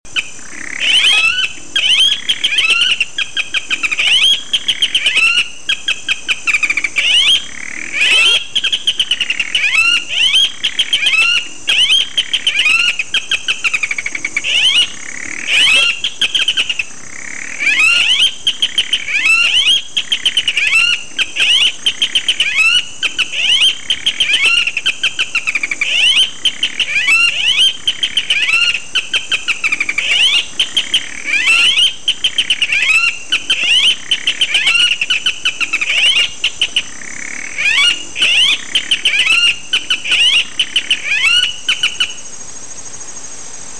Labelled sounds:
Blackish Rail (Pardirallus nigricans)
- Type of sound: song
- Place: Estância Patrial, Londrina, PR, Brazil
- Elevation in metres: 554
- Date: 2008-03-26 16:45